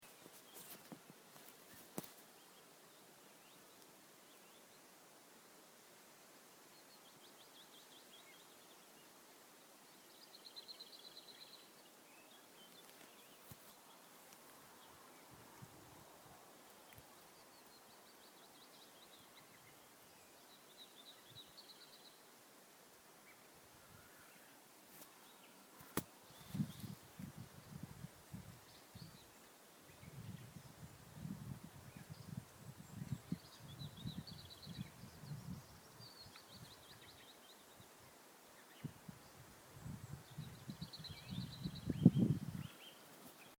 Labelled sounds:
Lesser Whitethroat (Curruca curruca)
- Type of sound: song
- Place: Ormelet, Tjøme, Vestfold, Norway
- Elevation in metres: 10
- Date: 2013-06-16 04:00
- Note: I believe it could be a Black Redstart but it is rare here in Norway and the sound is not 100% same as earlier Black redstart I have heared Poor quality but listen careful at 00:10, 00:20 and 00:33 (Max volume and good headphones are needed) Espeacially at 00:20 you hear the special "pre" song. And it is not a Whitetrout even though it can sound like it